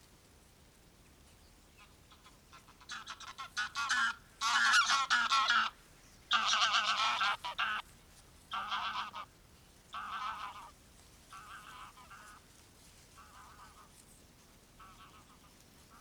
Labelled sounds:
Greylag Goose (Anser anser)
- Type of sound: flight call
- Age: adult
- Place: Gmina Osieczna (near Wojnowice), leszczyński, Wielkopolskie, Poland
- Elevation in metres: 70
- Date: 2021-04-03 11:15
- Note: Lake (57 ha). Recorder Zoom H1n. No edit